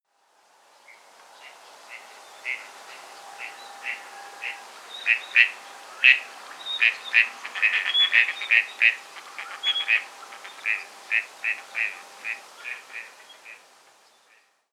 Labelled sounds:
Gadwall (Mareca strepera)
- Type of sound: flight call
- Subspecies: strepera
- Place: Arnhem, Arnhem, Gelderland, Netherlands
- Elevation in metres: 10
- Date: 2018-09-26 01:47
- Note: at least two birds, maybe three